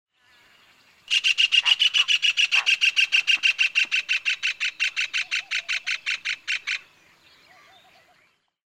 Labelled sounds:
White-throated Kingfisher (Halcyon smyrnensis)
- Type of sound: call
- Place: Keoladeo National Park, Bharatpur, Rajasthan, India
- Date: 2019-04-06 09:30